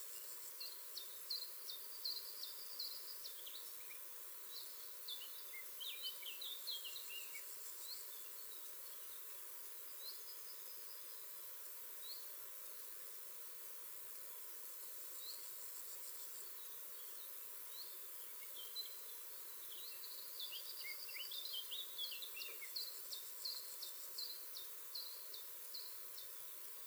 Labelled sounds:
Eurasian Blackcap (Sylvia atricapilla)
- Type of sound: song